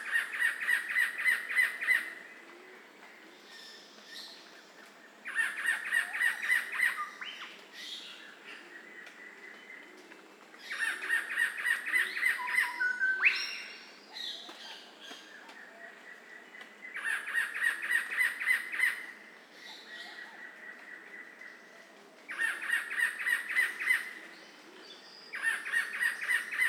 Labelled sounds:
Buff-breasted Paradise Kingfisher (Tanysiptera sylvia)
- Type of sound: song